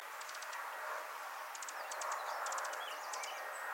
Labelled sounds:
Purple-collared Woodstar (Myrtis fanny)
- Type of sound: flight call
- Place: Distrito Metropolitano de Quito, Pichincha, Ecuador
- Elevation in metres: 2000
- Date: 2013-03-13 07:30
- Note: Shrubby landscape with Dodonea viscosea, lightly filtred